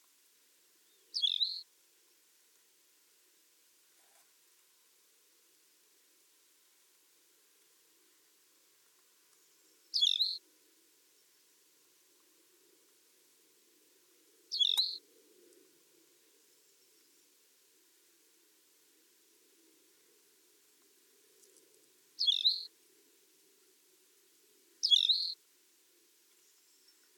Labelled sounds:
Tawny Pipit (Anthus campestris)
- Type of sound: song
- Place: Fitou, Aude, Occitanie, France
- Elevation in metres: 150
- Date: 2021-05-24 09:00